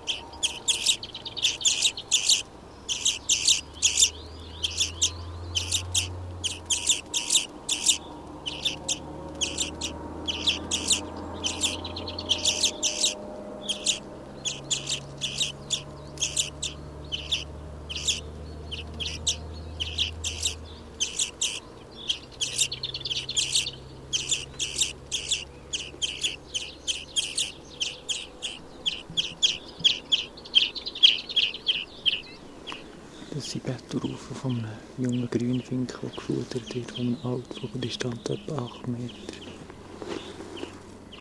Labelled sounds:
European Greenfinch (Chloris chloris)
- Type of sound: begging call